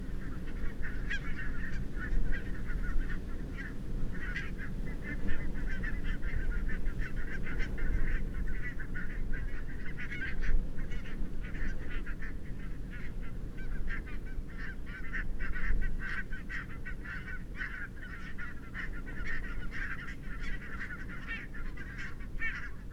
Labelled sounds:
Barnacle Goose (Branta leucopsis)
- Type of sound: call, flight call
- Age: adult
- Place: Ruthwell, Dumfries and Galloway, Scotland, United Kingdom
- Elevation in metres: 10
- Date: 2022-02-03 14:46
- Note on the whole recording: Barnacle geese call ... dpa 4060s in parabolic to MixPre3 ... not edited ... background noise ... Avenue Tower